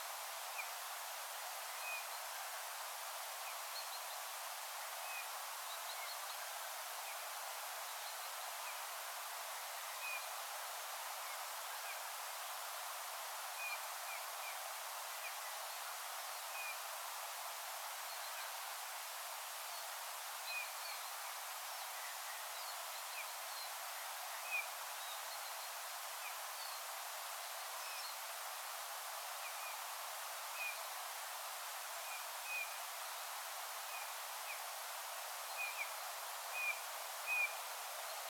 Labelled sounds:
Eurasian Bullfinch (Pyrrhula pyrrhula)
- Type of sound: call